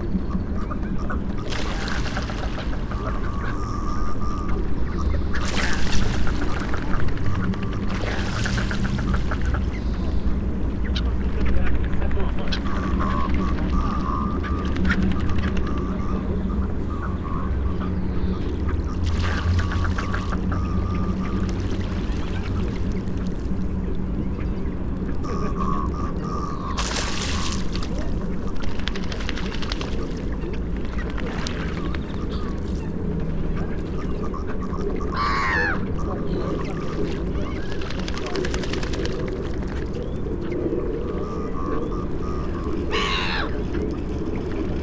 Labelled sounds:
Common Merganser (Mergus merganser)
- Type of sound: song